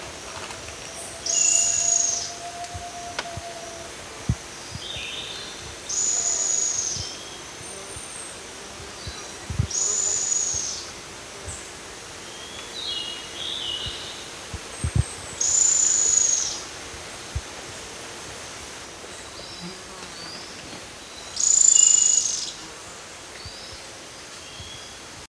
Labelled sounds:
Spotted Barbtail (Premnoplex brunnescens)
- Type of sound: song